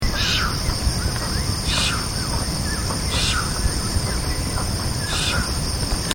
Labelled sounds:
Kai Coucal (Centropus spilopterus)
- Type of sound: alarm call?
- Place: Bukit Indah, Elat, Kai Besar, Indonesia
- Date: 1994-04-30 5:40